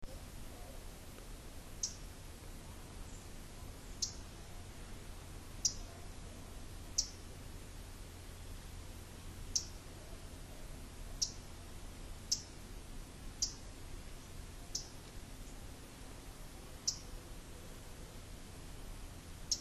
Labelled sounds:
MacGillivray's Warbler (Geothlypis tolmiei)
- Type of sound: call
- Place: Rocky Point Bird Observatory, Vancouver Island, BC, Canada
- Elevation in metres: 5
- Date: 2010-08-30 07:40